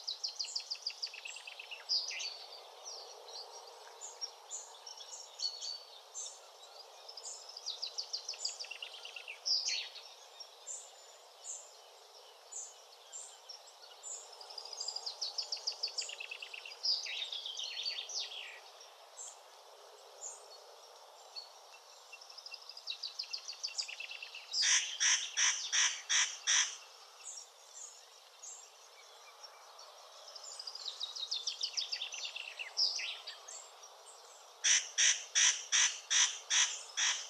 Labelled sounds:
Spotted Nutcracker (Nucifraga caryocatactes)